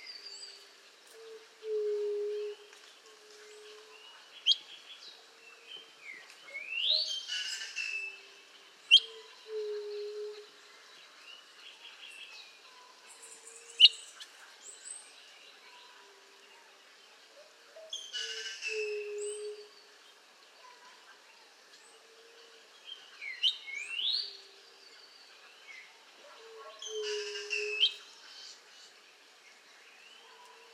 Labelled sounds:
Streak-backed Oriole (Icterus pustulatus)